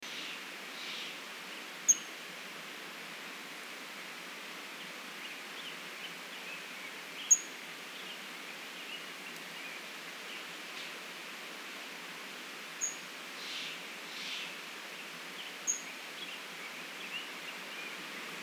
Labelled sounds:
Cordilleran Flycatcher (Empidonax occidentalis)
- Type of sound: call
- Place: Davenport Campground, Custer County, Colorado, United States
- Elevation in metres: 2600
- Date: 2017-06-02 18:57